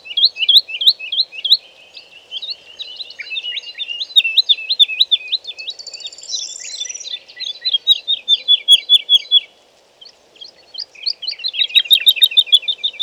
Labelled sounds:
Woodlark (Lullula arborea)
- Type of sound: song